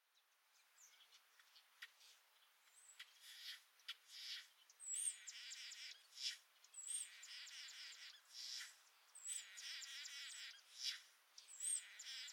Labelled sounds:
Black-headed Weaver (Ploceus melanocephalus)
- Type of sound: call, song
- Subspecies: melanocephalus
- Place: Langue de Barbarie NP, Saint-Louis, Senegal
- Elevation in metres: 2
- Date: 2015-06-21 08:00